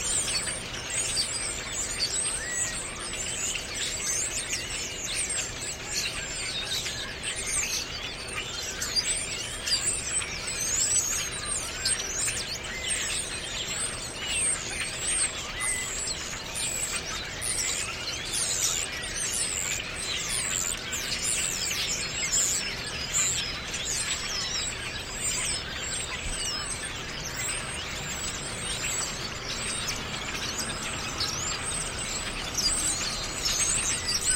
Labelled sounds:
Common Starling (Sturnus vulgaris)
- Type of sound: song